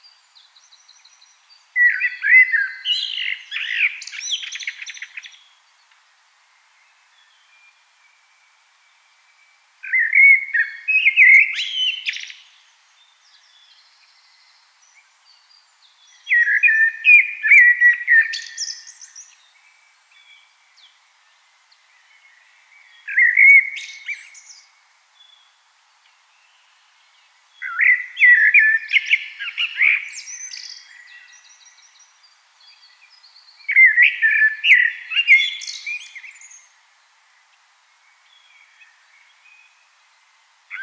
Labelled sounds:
Common Blackbird (Turdus merula)
- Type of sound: song